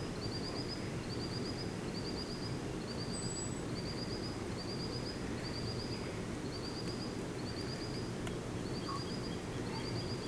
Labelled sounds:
Common Sandpiper (Actitis hypoleucos)
- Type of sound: call